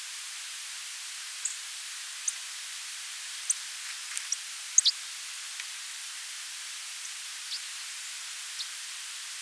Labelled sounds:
Little Bunting (Emberiza pusilla)
- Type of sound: call
- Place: Baikal Ringing Station, Tankhoy, Irkutsk, Russian Federation
- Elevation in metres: 440
- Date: 2018-05-15 10:44
- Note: Volume increase and high pass filter used. Birds on migration - flyby